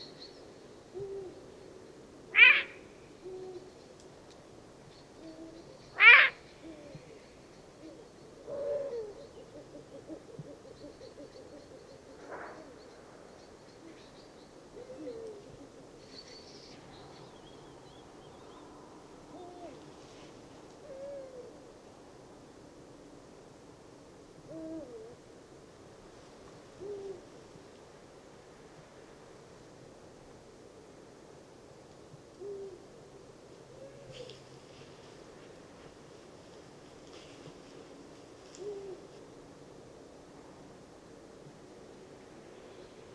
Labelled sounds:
Eurasian Eagle-Owl (Bubo bubo)
- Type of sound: alarm call, flight call, female calling in flight and male singing
- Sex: female, male
- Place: Arrondissement d'Arles (near Saint-Rémy-de-Provence), Bouches-du-Rhone, Provence-Alpes-Côte d'Azur, France
- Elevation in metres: 260
- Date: 2022-02-12 18:00